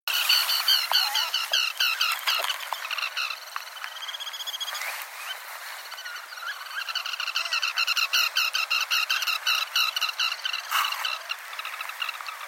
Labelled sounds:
Black Turnstone (Arenaria melanocephala)
- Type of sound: alarm call, call
- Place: Pt Hudson, Port Townsend, Jefferson County, Washington, United States
- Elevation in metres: 0
- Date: 2020-08-17 08:00